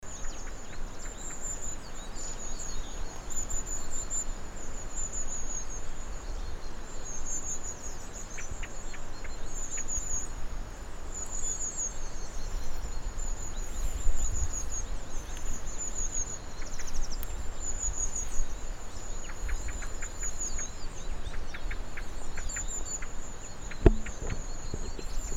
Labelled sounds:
Long-tailed Tit (Aegithalos caudatus)
- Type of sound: call, flight call
- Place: Kintų seniūnija, Šilutės rajono savivaldybė, Klaipėdos apskritis, Lithuania
- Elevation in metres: 0
- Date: 2018-10-14 10:30
- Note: Call of migrating birds